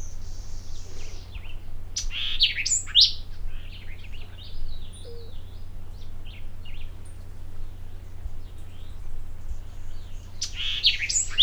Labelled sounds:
Thick-billed Vireo (Vireo crassirostris)
- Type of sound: song
- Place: Andros, Bahamas
- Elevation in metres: 10
- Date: 2010-04-25 09:30